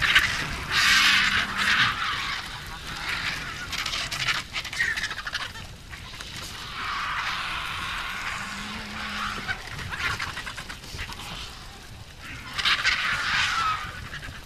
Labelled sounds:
Griffon Vulture (Gyps fulvus)
- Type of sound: call